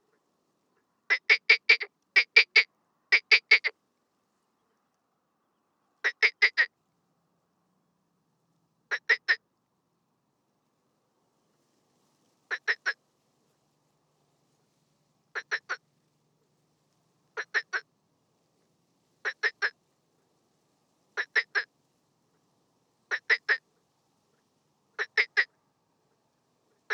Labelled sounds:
Balkan frog (Pelophylax kurtmuelleri)
- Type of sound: advertisement call
- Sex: male
- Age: adult
- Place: Daviaud - Les Ores - Van002, France
- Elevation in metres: 0
- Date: 2023-04-18 16:50